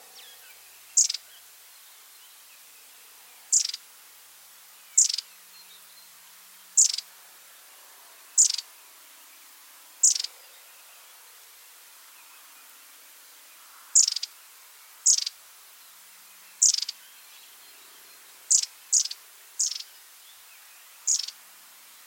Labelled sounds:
Long-tailed Tit (Aegithalos caudatus)
- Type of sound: call
- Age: adult
- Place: Baubigny, Côte-d'Or, Bourgogne-Franche-Comté, France
- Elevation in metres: 400
- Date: 2020-03-11 11:00
- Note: Territorial pair